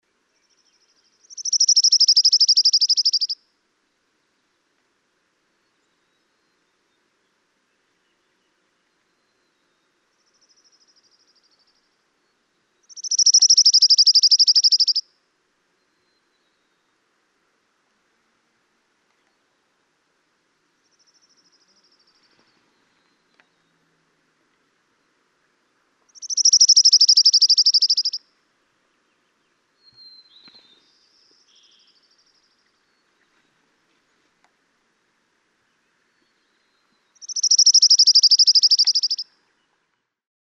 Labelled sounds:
Orange-crowned Warbler (Leiothlypis celata)
- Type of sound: song
- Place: Healy, Denali, Alaska, United States
- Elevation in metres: 420
- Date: 2016-06-08 06:30